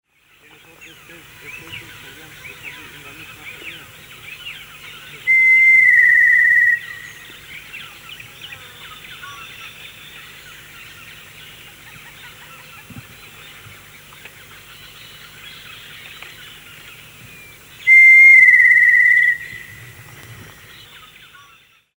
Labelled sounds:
Little Tinamou (Crypturellus soui)
- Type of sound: call
- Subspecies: harterti
- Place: Guayas: Laguna El Canclón, Ecuador
- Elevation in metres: 10
- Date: 1995-12-03 17:00